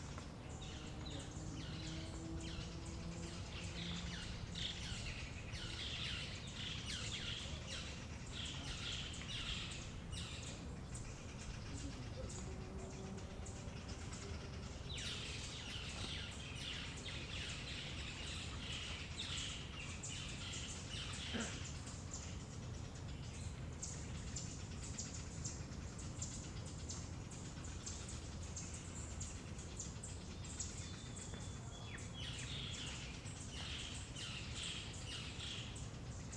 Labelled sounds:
Boat-billed Flycatcher (Megarynchus pitangua)
- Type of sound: call
- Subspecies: mexicanus
- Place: Ecoparque El Espino, La Libertad, El Salvador
- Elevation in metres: 1100
- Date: 2016-12-26 08:30
- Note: Dry secondary forest, overgrown coffee plantation. Recording unmodified